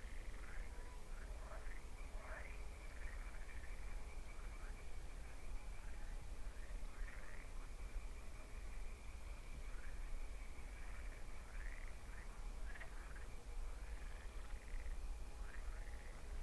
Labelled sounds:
Baillon's Crake (Zapornia pusilla)